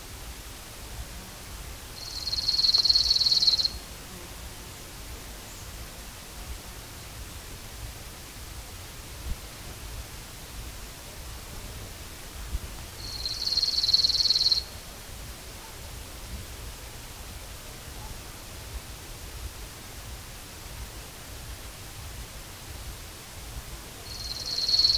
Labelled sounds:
Cirl Bunting (Emberiza cirlus)
- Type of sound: song